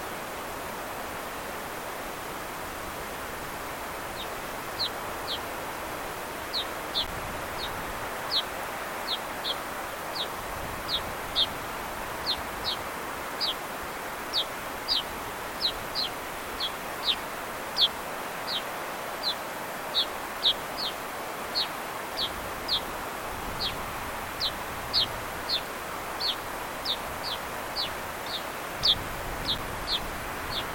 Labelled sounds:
Brandt's Mountain Finch (Leucosticte brandti)
- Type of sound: call